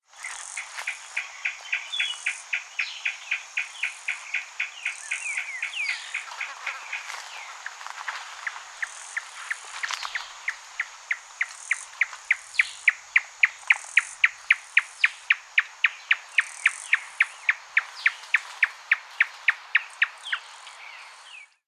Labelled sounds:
Maranon Crescentchest (Melanopareia maranonica)
- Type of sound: song
- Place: Jaén area, Cajamarca, Peru
- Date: 2007-12-26 14:30
- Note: ID certainty 100%. (Archiv. tape 522 side A track 60 seq. A)